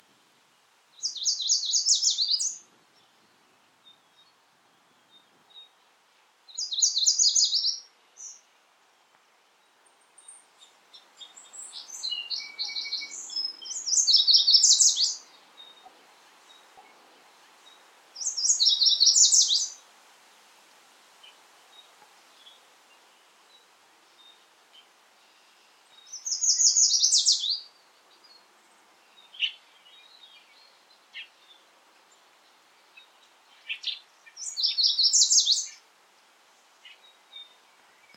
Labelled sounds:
American Yellow Warbler (Setophaga aestiva)
- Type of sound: song
- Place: Kearny, Hudson County, New Jersey, United States
- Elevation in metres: 0
- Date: 2016-06-05 07:00
- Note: in phragmites